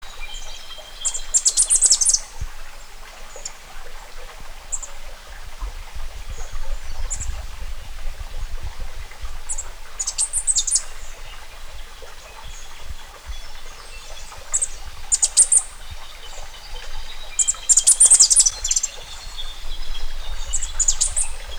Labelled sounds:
Common Bush Tanager (Chlorospingus flavopectus)
- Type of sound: call
- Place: Fuentes Georginas, Zunil, Guatemala
- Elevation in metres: 2500
- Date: 1991-04-11 07:30